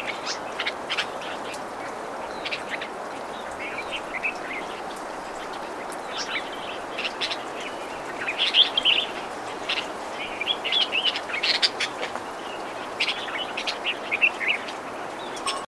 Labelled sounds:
Red-vented Bulbul (Pycnonotus cafer)